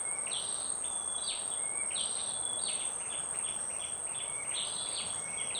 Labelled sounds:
Ashy Tailorbird (Orthotomus ruficeps)
- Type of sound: call, duet, song
- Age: adult
- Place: Hutan Simpan Banjar Utara, Tanjung Karang, Selangor, Malaysia
- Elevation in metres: 0
- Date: 2020-03-22 17:00